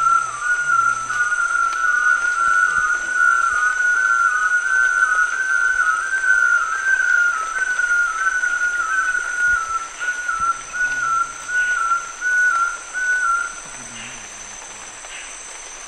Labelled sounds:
Olive Long-tailed Cuckoo (Cercococcyx olivinus)
- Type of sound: song